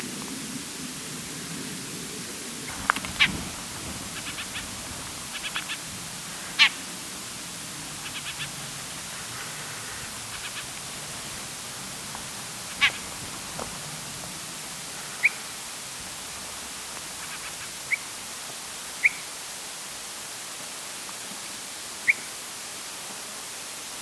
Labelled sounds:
Scott's Oriole (Icterus parisorum)
- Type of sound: call
- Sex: male
- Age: adult
- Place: Joshua Flats, Inyo County, California, United States
- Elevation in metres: 1900
- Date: 2022-06-18 10:30
- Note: Call of adult with juvenile nearby Tascam DR-05 Audacity